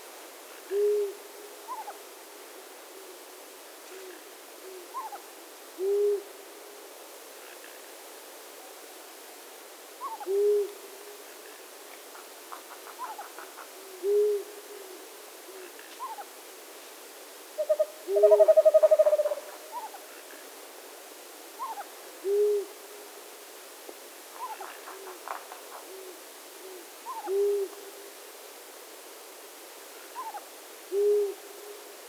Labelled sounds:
Western Screech Owl (Megascops kennicottii)
- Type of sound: song